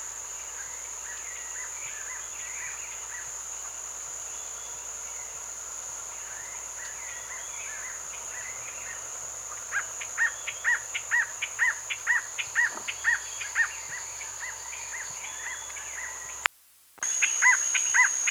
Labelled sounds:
Rio Branco Antbird (Cercomacra carbonaria)
- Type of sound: song